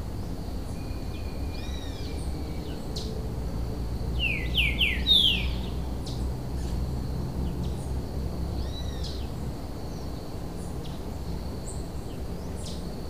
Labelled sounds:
Green-winged Saltator (Saltator similis)
- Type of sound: song